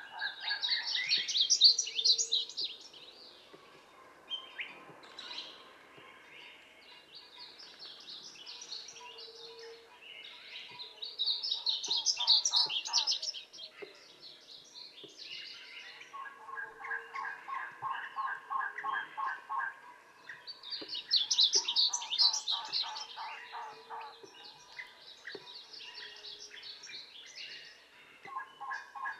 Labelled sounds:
Varied Bunting (Passerina versicolor)
- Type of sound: song